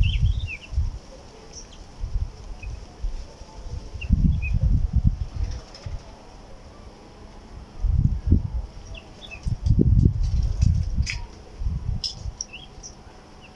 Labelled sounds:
Senegal Eremomela (Eremomela pusilla)
- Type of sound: song